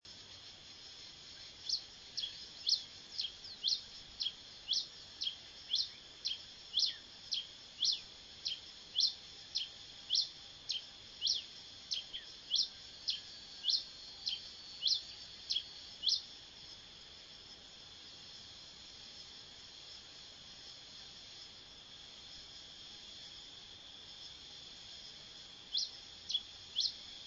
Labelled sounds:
Red Pileated Finch (Coryphospingus cucullatus)
- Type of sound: song
- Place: Estancia La Huella, Corrientes, Argentina
- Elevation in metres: 50
- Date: 2014-12-18 09:00